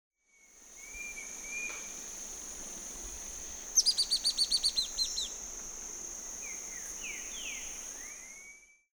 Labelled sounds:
Black-tailed Myiobius (Myiobius atricaudus)
- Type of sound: song
- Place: São José dos Campos-São Paulo, Brazil
- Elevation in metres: 1000
- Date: 2013-01-20 12:00